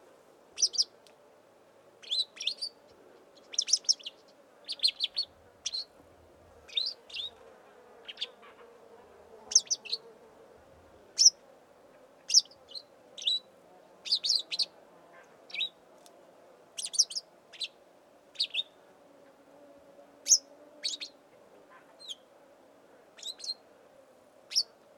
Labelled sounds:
Cape Wagtail (Motacilla capensis)
- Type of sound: song